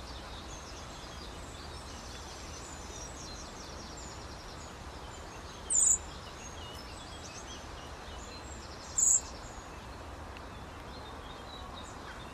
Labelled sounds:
Common Blackbird (Turdus merula)
- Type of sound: call